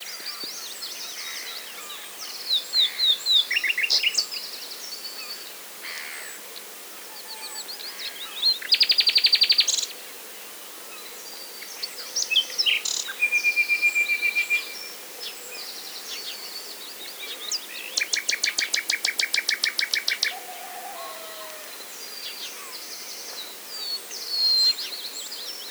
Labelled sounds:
Common Nightingale (Luscinia megarhynchos)
- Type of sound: song
- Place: Schiermonnikoog, Vita Maris/Camping (near Schiermonnikoog), Schiermonnikoog, Friesland, Netherlands
- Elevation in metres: 0
- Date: 1985-05-06 06:00